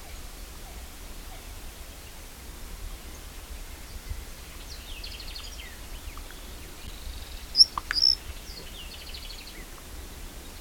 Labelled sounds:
White-winged Black Tyrant (Knipolegus aterrimus)